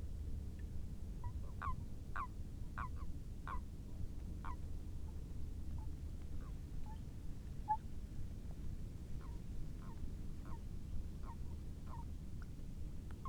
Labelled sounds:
Common Toad (Bufo bufo)
- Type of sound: advertisement call